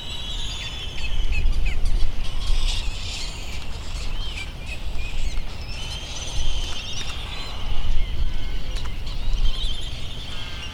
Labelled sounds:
Laysan Albatross (Phoebastria immutabilis)